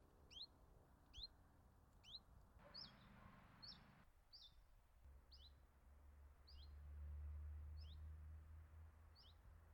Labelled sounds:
Common Chiffchaff (Phylloscopus collybita)
- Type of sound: call
- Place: Morlaas, Pyrénées-Atlantiques, Aquitaine-Limousin-Poitou-Charentes, France
- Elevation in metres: 340
- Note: This is a medley of calls from common chiffchaffs recorded in SW France in December 2016. The first three calls are 'hweet's, the next three are 'sweeoo', and the final four are a variant 'sweeoo' call